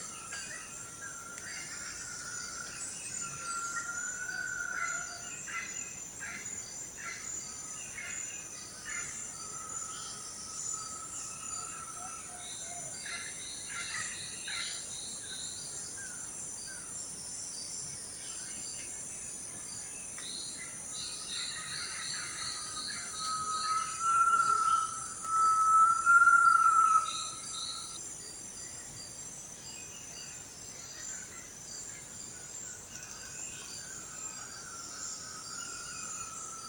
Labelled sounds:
Great Tinamou (Tinamus major)
- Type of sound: song
- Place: Pipeline Road, Soberania National Park, Panama
- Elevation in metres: 70
- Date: 2020-06-02 06:28
- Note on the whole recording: Closest tinamou sang at 0:21, 0:53, 1:41, 2:47, and 4:20. Continuous recording (other than I cut out a couple twig snaps)